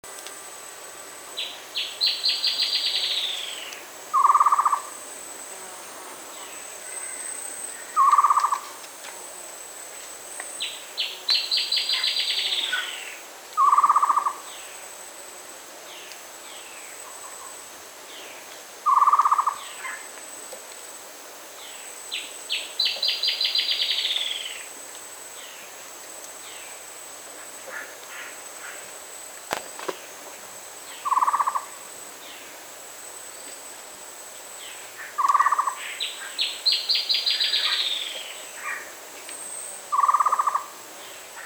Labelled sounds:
Striated Antbird (Drymophila devillei)
- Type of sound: song
- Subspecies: subochracea
- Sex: male
- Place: Cristalino Jungle Lodge, MT, Brazil
- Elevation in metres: 260
- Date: 2003-04-06 10:00
- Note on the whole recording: terra firme forest with bamboo